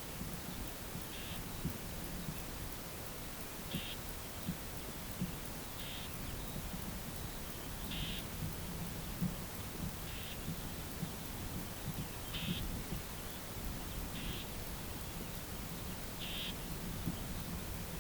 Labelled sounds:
Common Whitethroat (Curruca communis)
- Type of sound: alarm call